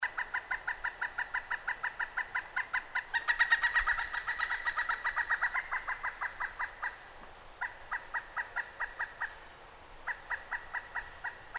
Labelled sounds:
Pileated Woodpecker (Dryocopus pileatus)
- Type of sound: call
- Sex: female
- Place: Huntingdon Valley, PA, United States
- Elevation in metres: 50
- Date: 2018-09-07 07:15
- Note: interaction with second bird